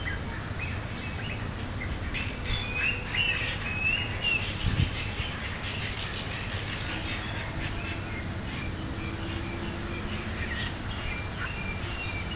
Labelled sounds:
Klaas's Cuckoo (Chrysococcyx klaas)
- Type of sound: song